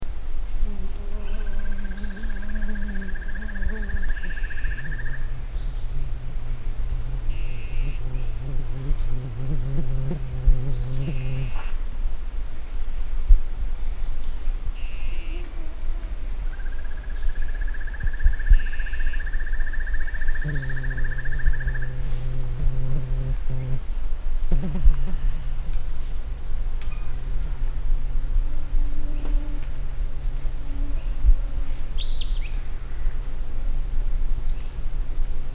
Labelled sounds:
White-necked Puffbird (Notharchus hyperrhynchus)
- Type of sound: song
- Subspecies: hyperrhynchus
- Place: Fazenda Santa Rita, Juruena, Mato Grosso, Brazil
- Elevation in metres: 260
- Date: 2012-01-20 12:43